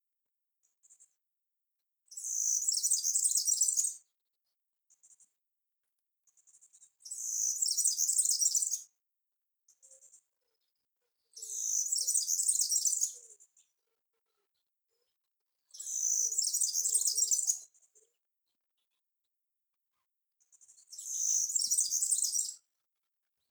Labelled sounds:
European Serin (Serinus serinus)
- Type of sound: song
- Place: Sölvesborg Municipality, Blekinge län, Sweden
- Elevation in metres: 5
- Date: 2019-07-30 10:20